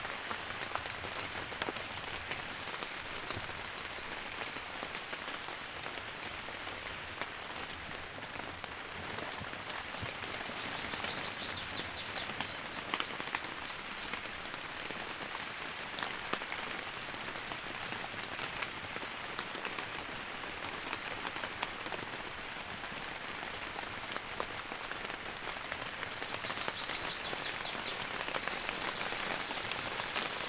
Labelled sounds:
European Robin (Erithacus rubecula)
- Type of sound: call
- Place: Burrington Ham, Mendip Hills, North Somerset, England, United Kingdom
- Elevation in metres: 180
- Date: 2020-06-14 07:09
- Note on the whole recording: A Robin giving two different calls in the rain which can be heard falling onto Sycamore leaves. The large leaves make the rain sound heavier than it really was. The calls are a classic "tic", given both singly and in runs and also a high pitched "seee" call. Recorded with an Olympus LS-12 and Sennheiser ME66 handheld. I edited the bass frequencies to remove booming from water drops falling close to the mic